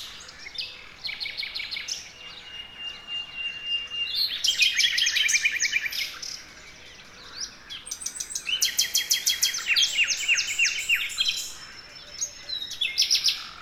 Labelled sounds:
Common Nightingale (Luscinia megarhynchos)
- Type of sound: song